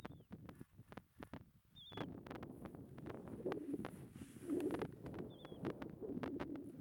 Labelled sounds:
American Golden Plover (Pluvialis dominica)
- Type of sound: call
- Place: Vicq-sur-Mer, Manche, Normandie, France
- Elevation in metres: 0
- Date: 2021-04-29 17:30